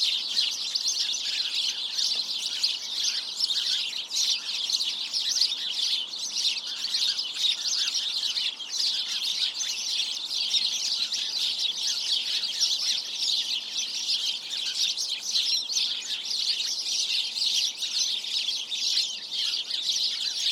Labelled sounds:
House Sparrow (Passer domesticus)